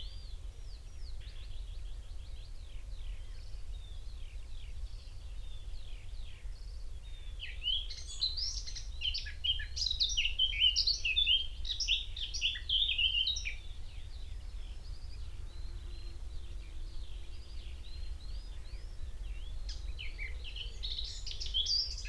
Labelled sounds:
Eurasian Blackcap (Sylvia atricapilla)
- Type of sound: song